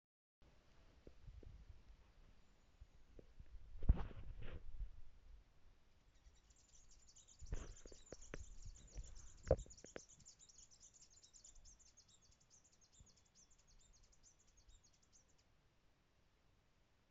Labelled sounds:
Rufous-browed Conebill (Conirostrum rufum)
- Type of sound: song
- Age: adult
- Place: Bogotá, Bogotá, Colombia
- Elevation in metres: 3100
- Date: 2020-07-03 07:20
- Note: Observado en Montedeagua, veredaElVerjónBajo, ruralidad de Bogotá. Es bosque de niebla. Estaban en árboles nativos, que son matorrales de tamaño mediano